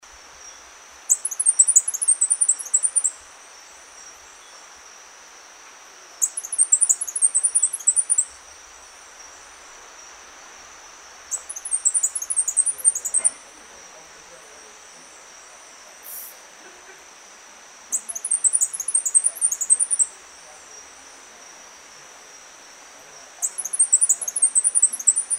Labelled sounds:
Orange-billed Sparrow (Arremon aurantiirostris)
- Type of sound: song
- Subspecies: aurantiirostris
- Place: Bosque del Rio Tigre Lodge, Osa Peninsula, Costa Rica
- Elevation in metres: 100
- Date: 2012-06-30